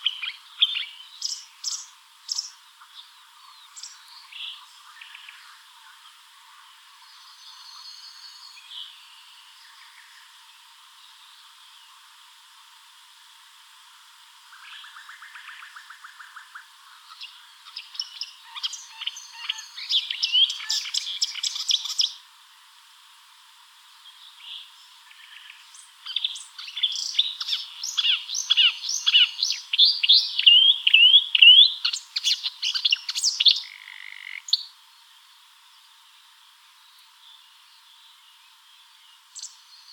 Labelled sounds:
Marsh Warbler (Acrocephalus palustris)
- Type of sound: song